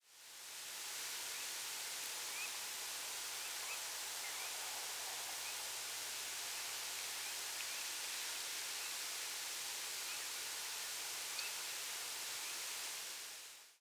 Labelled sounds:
Red Knot (Calidris canutus)
- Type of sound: nocturnal flight call
- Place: Kindagatan 12, Kisa, Kinda Municipality, Östergötlands län, Sweden
- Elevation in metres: 140
- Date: 2023-08-27 02:30